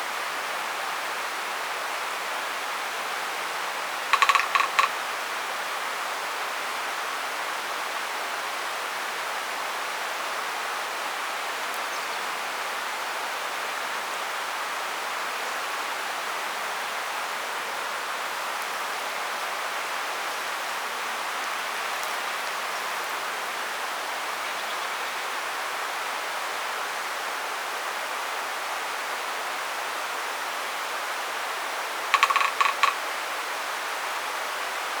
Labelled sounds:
Red-breasted Sapsucker (Sphyrapicus ruber)
- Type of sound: drumming
- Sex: male
- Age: adult
- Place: Big Trees CG), Inyo County, California, United States
- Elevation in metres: 2300
- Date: 2022-03-27 10:30
- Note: Tascam Dr-05 Audacity